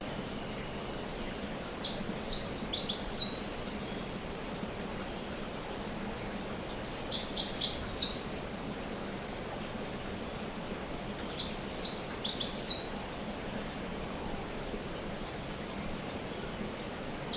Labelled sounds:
Dusky-headed Brushfinch (Atlapetes fuscoolivaceus)
- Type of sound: song
- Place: PNN Cueva de los Guácharos, Acevedo, Huila, Colombia
- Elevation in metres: 1810
- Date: 2001-11-01